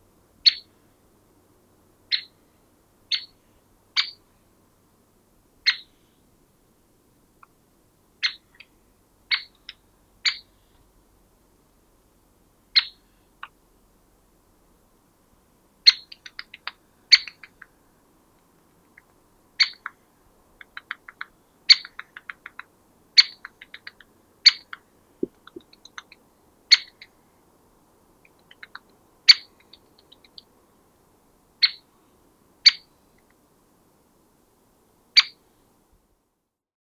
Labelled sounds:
Eurasian Three-toed Woodpecker (Picoides tridactylus)
- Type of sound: call